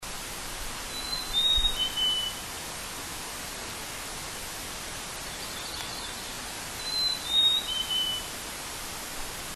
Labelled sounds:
Mountain Chickadee (Poecile gambeli)
- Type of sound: song
- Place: Tunkwa Lake, BC, Canada
- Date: 2012-06-26 08:00